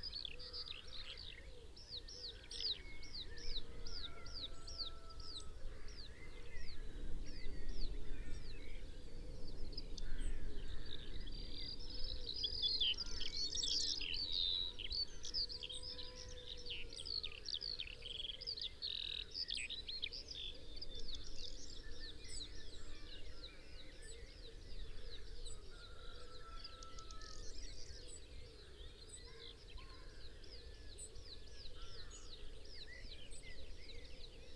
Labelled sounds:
Eurasian Skylark (Alauda arvensis)
- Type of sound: song